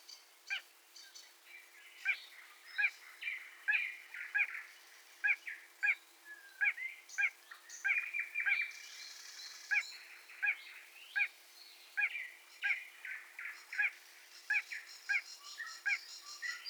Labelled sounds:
Little Crake (Zapornia parva)
- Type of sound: song
- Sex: male
- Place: Petgärde träsk, Öland, Sweden
- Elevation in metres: 0
- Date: 1979-06-04 23:00
- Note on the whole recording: A male quacking along in the reed, rather distant. The typical accelerando was heard only once in the whole evening. It happened to be recorded in the background of XC211466, at 0:55. No wind, +10 degrees. (Old tape recording.)